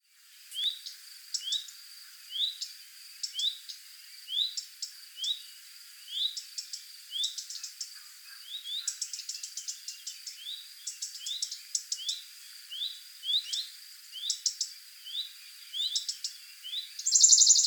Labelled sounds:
Common Redstart (Phoenicurus phoenicurus)
- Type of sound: call
- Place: Grand bruson (near Grand-bruson), Aosta Valley, Aosta, Italy
- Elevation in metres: 1100
- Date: 2022-06-03 09:06